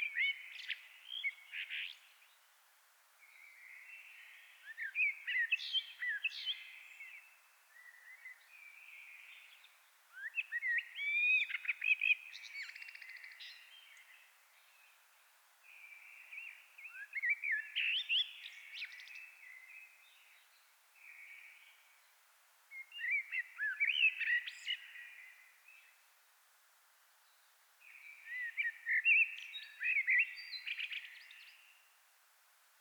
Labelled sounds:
Common Blackbird (Turdus merula)
- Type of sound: song